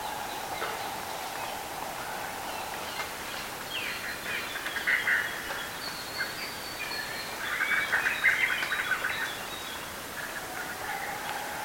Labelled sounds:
Little Greenbul (Eurillas virens)
- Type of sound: song